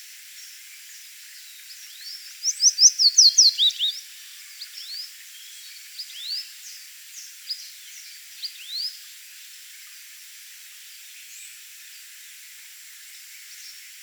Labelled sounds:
Cinnamon-rumped Seedeater (Sporophila torqueola)
- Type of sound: song
- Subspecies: torqueola
- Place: San Andrés de la Cal, Morelos, Mexico
- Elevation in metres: 1600
- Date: 2020-08-22 07:00